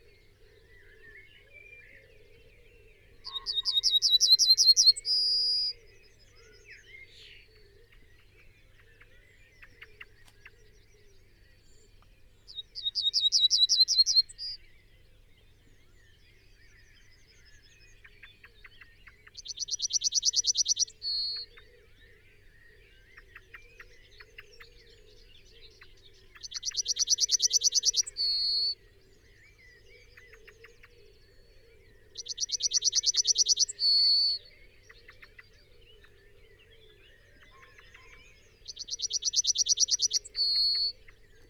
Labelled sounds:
Yellowhammer (Emberiza citrinella)
- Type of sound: song